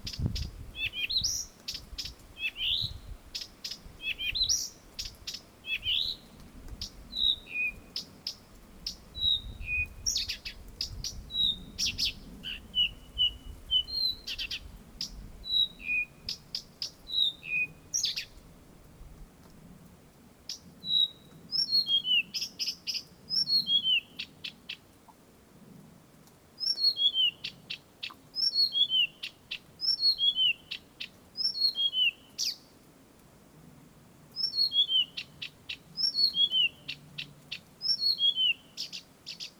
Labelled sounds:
Blyth's Reed Warbler (Acrocephalus dumetorum)
- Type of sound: song